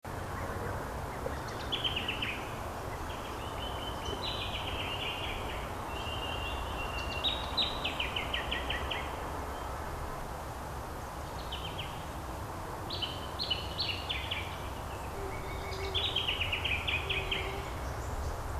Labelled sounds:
Yellow-faced Honeyeater (Caligavis chrysops)
- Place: Lambton, Newcastle City Council, New South Wales, Australia
- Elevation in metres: 30
- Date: 2022-10-07 11:30
- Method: in the hand
- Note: not sure